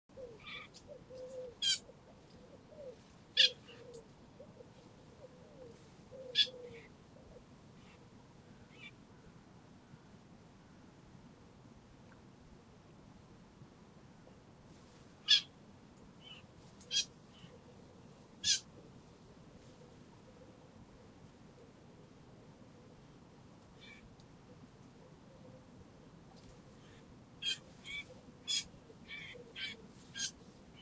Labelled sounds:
Great Reed Warbler (Acrocephalus arundinaceus)
- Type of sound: call
- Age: juvenile
- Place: Oder-Spree (near Spreenhagen), Brandenburg, Germany
- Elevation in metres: 40
- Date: 2016-07-31 05:29